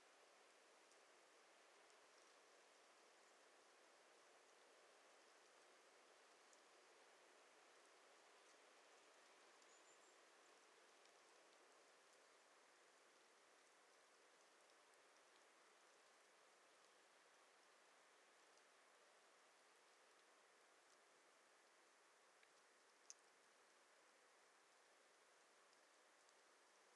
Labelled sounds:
Hazel Grouse (Tetrastes bonasia)
- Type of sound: song